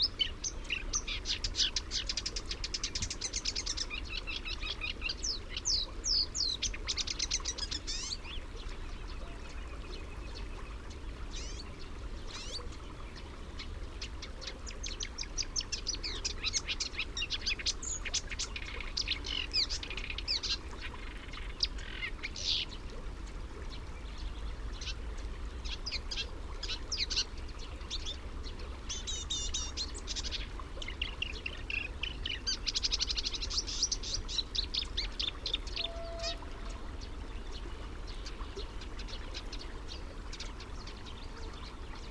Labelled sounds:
Marsh Warbler (Acrocephalus palustris)